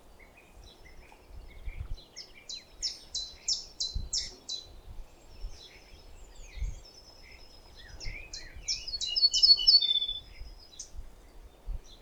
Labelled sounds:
Ortolan Bunting (Emberiza hortulana)
- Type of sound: song